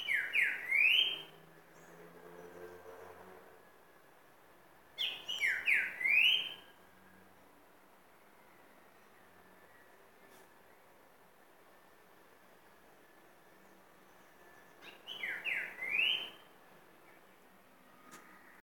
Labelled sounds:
Cinnamon-bellied Saltator (Saltator grandis)
- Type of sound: song